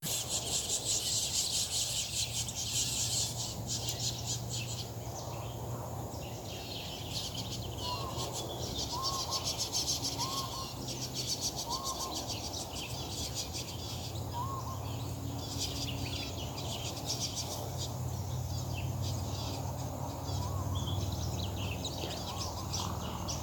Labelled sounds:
Long-tailed Finch (Poephila acuticauda)
- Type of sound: begging call
- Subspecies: hecki
- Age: juvenile
- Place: Holmes, Darwin Municipality, Northern Territory, Australia
- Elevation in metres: 10
- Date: 2021-07-12 17:00
- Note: begging call of immatures while being fed by parents in tree branches